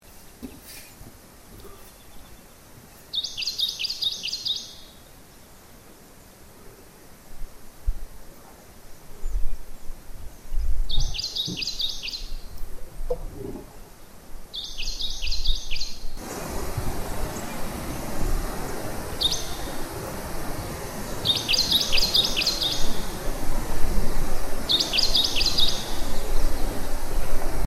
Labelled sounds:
Blanford's Rosefinch (Agraphospiza rubescens)
- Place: thrumsing la, Bhutan
- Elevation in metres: 3200
- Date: 2011-07-04 18:25